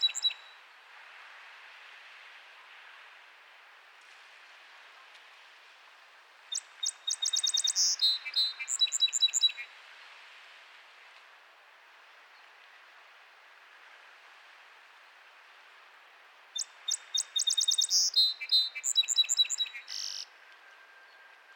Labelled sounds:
Song Sparrow (Melospiza melodia)
- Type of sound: song